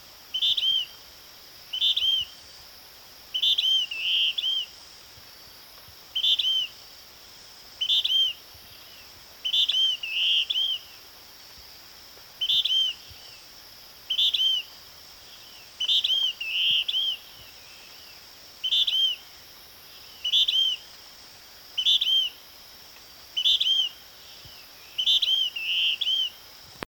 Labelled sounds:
Yellow-bellied Elaenia (Elaenia flavogaster)
- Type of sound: song